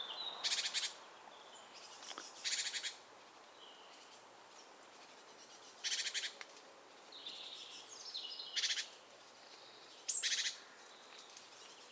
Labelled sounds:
Great Tit (Parus major)
- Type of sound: alarm call
- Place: Arrondissement de Pithiviers (near Courcy-aux-Loges), Loiret, Centre-Val de Loire, France
- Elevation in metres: 140
- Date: 2022-05-27 18:00